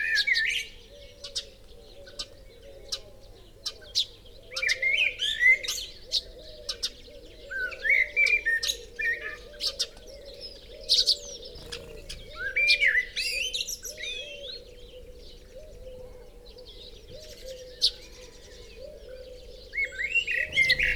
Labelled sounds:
Common Blackbird (Turdus merula)
- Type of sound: song